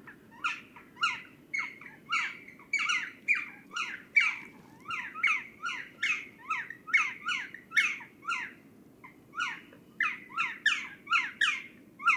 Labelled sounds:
Black Woodpecker (Dryocopus martius)